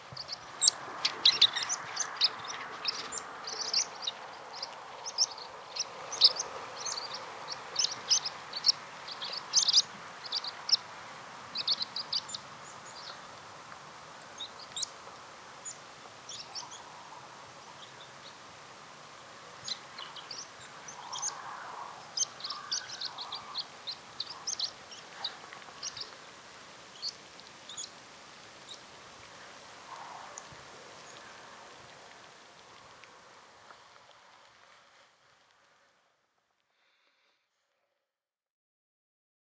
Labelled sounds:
Meadow Pipit (Anthus pratensis)
- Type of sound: flight call
- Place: Chassey, Côte-d'Or, Bourgogne-Franche-Comté, France
- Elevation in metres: 340
- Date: 2021-11-05 14:30